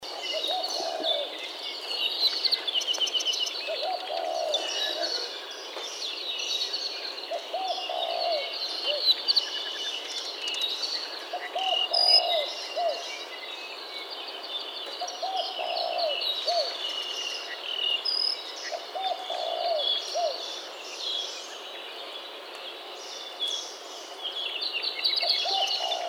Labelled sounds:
Spotted Dove (Spilopelia chinensis)
- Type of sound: song
- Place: Kilauea Lodge, Volcano NP, Hawai'i (Big Island), HA, United States
- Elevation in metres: 1100
- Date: 2014-04-11 06:00
- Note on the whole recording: Natural song from a birds perched at apex of snag amid the disturbed montane wet forest around Volcano village